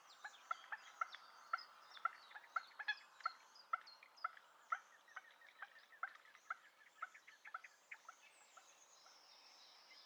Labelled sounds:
Common Moorhen (Gallinula chloropus)
- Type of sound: call
- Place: Arrondissement de Montbard (near Époisses), Côte-d'Or, Bourgogne-Franche-Comté, France
- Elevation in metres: 240
- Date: 2023-04-09 07:40
- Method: in the hand